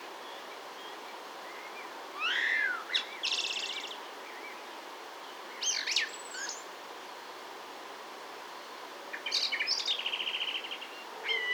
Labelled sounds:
Common Blackbird (Turdus merula)
- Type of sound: song